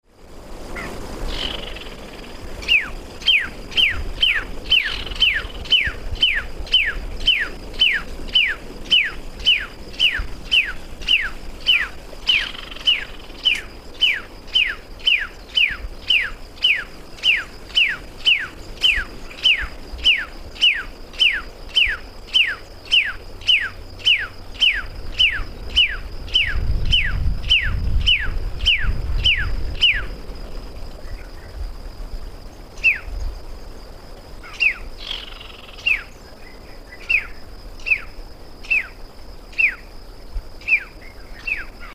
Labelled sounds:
Black-backed Puffback (Dryoscopus cubla)
- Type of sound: song
- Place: Udekwa ranger station, Iringa, Tanzania
- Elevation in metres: 1200
- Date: 2011-10-28 10:52
- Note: Duet between male and female